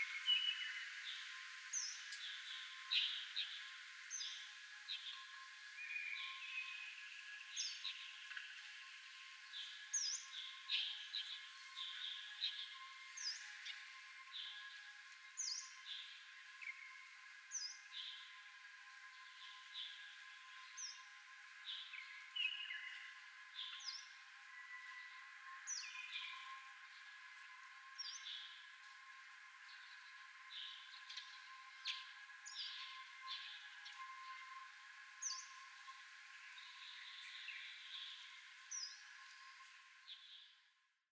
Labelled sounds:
Yellow-browed Warbler (Phylloscopus inornatus)
- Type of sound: call